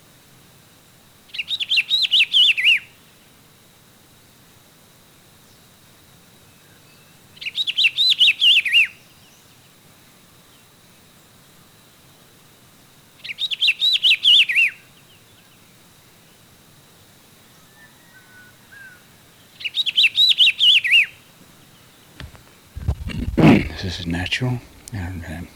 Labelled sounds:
Rufous-browed Peppershrike (Cyclarhis gujanensis)
- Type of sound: song